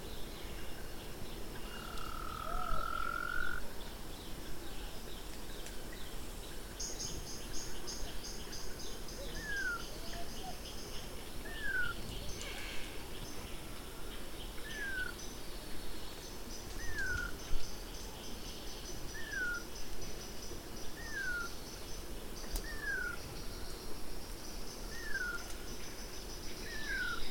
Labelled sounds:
Grauer's Warbler (Graueria vittata)
- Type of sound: alarm call, song
- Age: adult
- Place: Kinkiizi (near Kitahulira), Wilaya ya Kanungu, Mkoa wa Magharibi, Uganda
- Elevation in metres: 1800
- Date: 2005-11-03 10:30
- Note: No modification. This warbler was skulking among tangles around a tree, hardly visible, in montane primary forest. No exact coordinates, we were on Lale trail